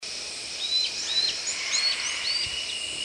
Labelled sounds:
Pied Puffbird (Notharchus tectus)
- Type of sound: call, calls
- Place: Parque Estadual Chandless, Santa Rosa do Purus, Acre, Brazil
- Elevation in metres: 260
- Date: 2008-08-03 8:43